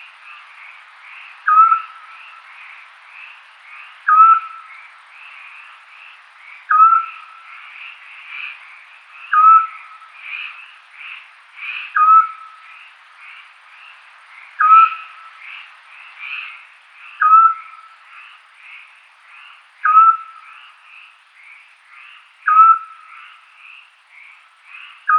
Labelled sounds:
Eurasian Scops Owl (Otus scops)
- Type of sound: song